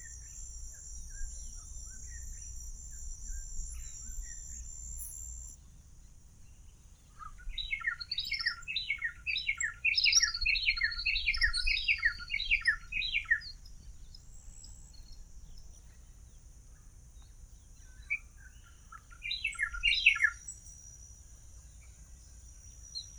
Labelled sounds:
Buff-breasted Wren (Cantorchilus leucotis)
- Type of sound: song